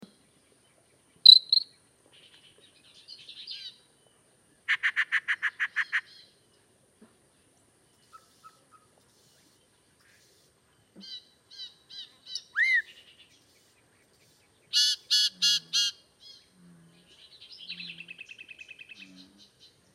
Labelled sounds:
Yellow-breasted Chat (Icteria virens)
- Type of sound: song
- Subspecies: auricollis
- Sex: male
- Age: adult
- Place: San Bernardino National Wildlife Refuge, Cochise County, Arizona, United States
- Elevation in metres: 1100
- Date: 2020-07-15 10:59
- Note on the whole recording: song from primary bird, including a cricket-like phrase, with another behind it and another off to the side; in a mesquite bosque; interval shortened at 3:38